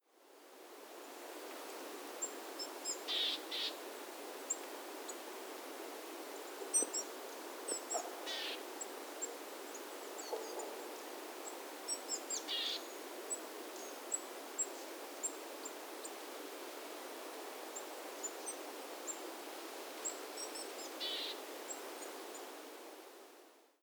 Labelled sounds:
Willow Tit (Poecile montanus)
- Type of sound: call
- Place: Tychy, Tychy, śląskie, Poland
- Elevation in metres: 260
- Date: 2020-01-25 11:52